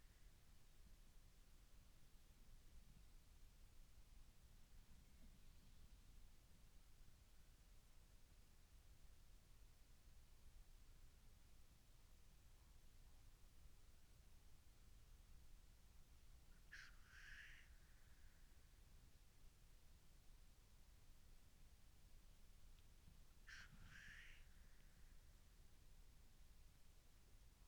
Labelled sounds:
Black Grouse (Lyrurus tetrix)